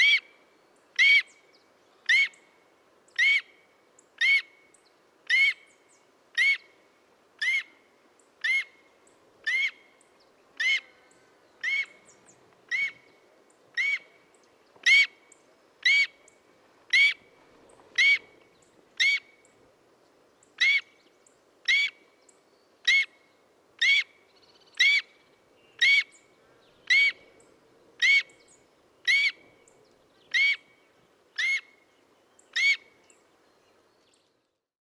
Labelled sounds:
Spot-winged Falconet (Spiziapteryx circumcincta)
- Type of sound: call